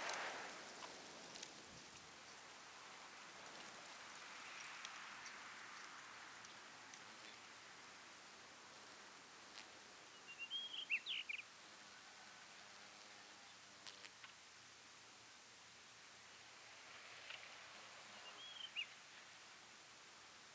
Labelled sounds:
Blue Rock Thrush (Monticola solitarius)